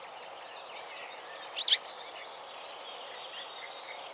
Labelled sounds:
Western Yellow Wagtail (Motacilla flava)
- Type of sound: call
- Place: Arrondissement de Montbard (near Époisses), Côte-d'Or, Bourgogne-Franche-Comté, France
- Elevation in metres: 240
- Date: 2023-04-26 08:40